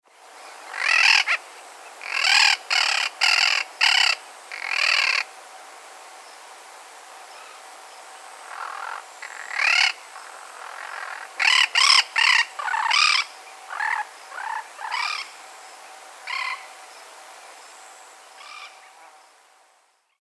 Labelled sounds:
Monk Parakeet (Myiopsitta monachus)
- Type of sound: song
- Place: Campo Maria, Hayes, Paraguay
- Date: 2000-02-24